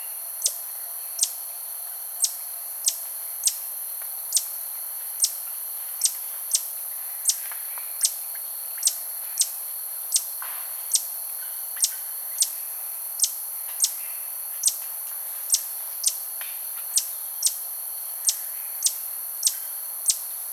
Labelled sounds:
Fork-tailed Woodnymph (Thalurania furcata)
- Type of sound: call
- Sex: female
- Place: Wild Sumaco, Napo, Ecuador
- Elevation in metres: 1700
- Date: 2017-10-18 10:30